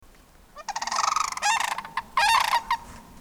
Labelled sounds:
Sandhill Crane (Antigone canadensis)
- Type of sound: call, song
- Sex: female, male
- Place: Monte Vista NWR, Rio Grande Co., Colorado, United States
- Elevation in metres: 2300
- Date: 2014-03-08 15:01
- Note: Two Sandhill Cranes "dancing."